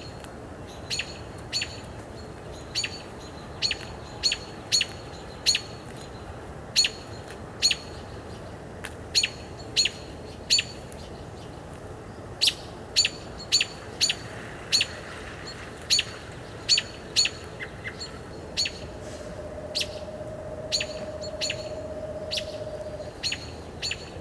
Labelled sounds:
Eastern Screech Owl (Megascops asio)
- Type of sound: call